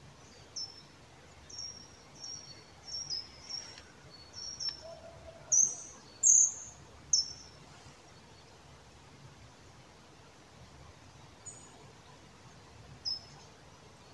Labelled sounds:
Short-toed Treecreeper (Certhia brachydactyla)
- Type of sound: call
- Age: adult
- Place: Schulzentrum - Schwieberdingen (near Schwieberdingen), Stuttgart, Baden-Württemberg, Germany
- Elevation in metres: 260
- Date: 2021-11-01 13:30
- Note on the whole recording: two adults present; foraging and calling